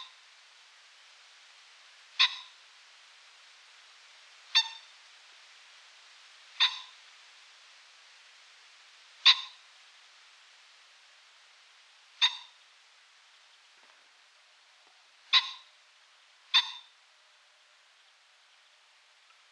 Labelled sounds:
Common Pheasant (Phasianus colchicus)
- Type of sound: call